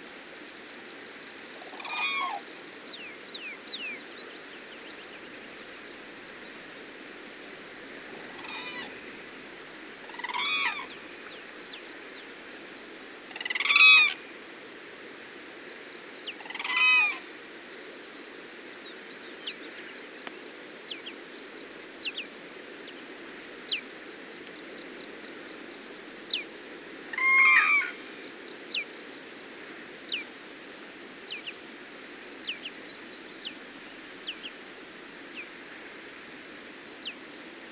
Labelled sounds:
Common Crane (Grus grus)